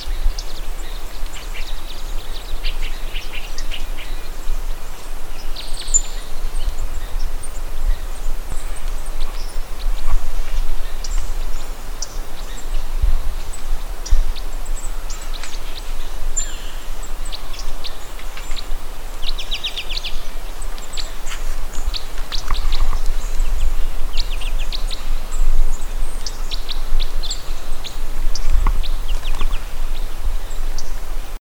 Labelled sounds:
Red Crossbill (Loxia curvirostra)
- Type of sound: flight call